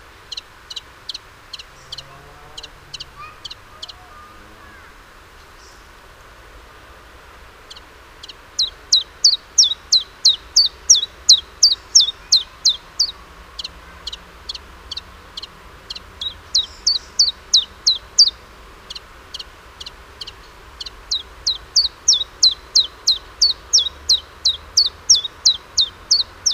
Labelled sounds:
Common Chiffchaff (Phylloscopus collybita)
- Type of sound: song